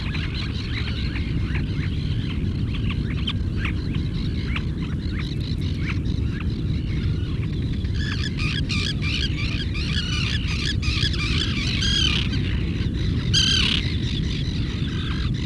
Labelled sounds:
Semipalmated Plover (Charadrius semipalmatus)
- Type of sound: call
- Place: Chatham, Barnstable County, Massachusetts, United States
- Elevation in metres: 0
- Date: 2001-08-16